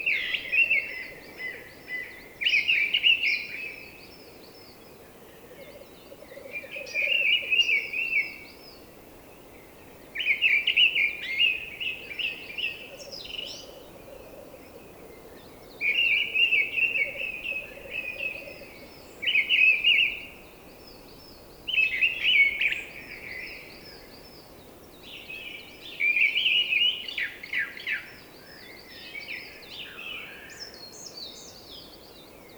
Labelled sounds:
Mistle Thrush (Turdus viscivorus)
- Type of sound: song